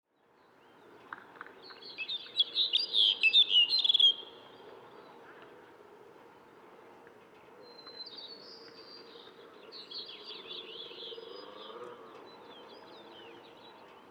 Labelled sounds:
Snow Bunting (Plectrophenax nivalis)
- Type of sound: song
- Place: Barrow, North Slope Borough, Alaska, United States
- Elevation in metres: 0
- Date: 2017-06-15 05:22